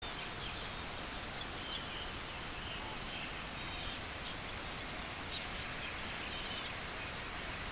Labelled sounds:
Plain Prinia (Prinia inornata)
- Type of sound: call
- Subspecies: flavirostris
- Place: Jing-Mei river, Taipei County, Taiwan
- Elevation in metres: 15
- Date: 2012-03-15 07:10